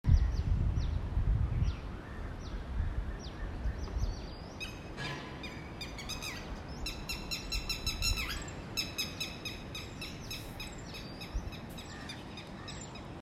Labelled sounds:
Red-wattled Lapwing (Vanellus indicus)
- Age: adult
- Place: Rathmalana (near Dehiwala-Mount Lavinia), Colombo, Western Province, Sri Lanka
- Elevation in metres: 10
- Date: 2021-05-30 09:00